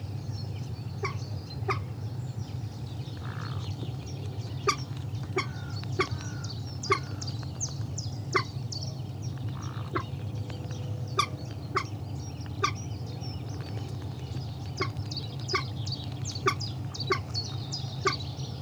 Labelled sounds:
Eurasian Coot (Fulica atra)
- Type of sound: alarm call, call
- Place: Embouchure du Taret - National Nature Reserve Beauguillot (near Sainte-Marie-du-Mont), Manche, Normandy, France
- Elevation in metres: 0
- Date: 2024-03-06 08:44